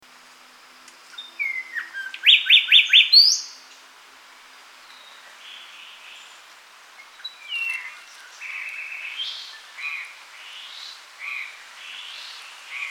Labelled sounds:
Sinaloa Wren (Thryophilus sinaloa)
- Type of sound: call
- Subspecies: sinaloa
- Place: Barranca El Choncho, Jalisco, Mexico
- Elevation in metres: 340
- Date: 2015-04-03 09:05